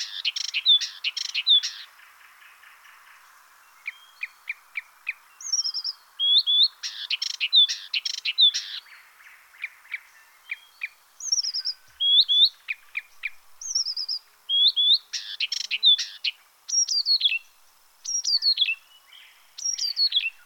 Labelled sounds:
Blyth's Reed Warbler (Acrocephalus dumetorum)